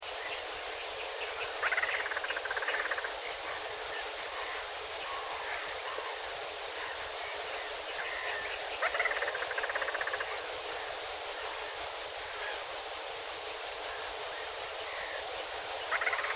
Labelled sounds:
Little Crake (Zapornia parva)
- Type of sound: song
- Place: Hornborgarsjön, Västergötland, Sweden
- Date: 1988-05-19
- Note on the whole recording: song from a female